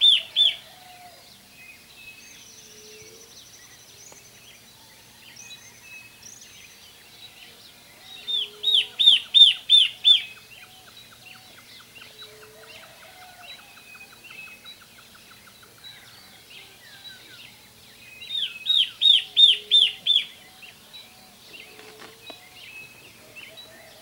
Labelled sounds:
Slender Antbird (Rhopornis ardesiacus)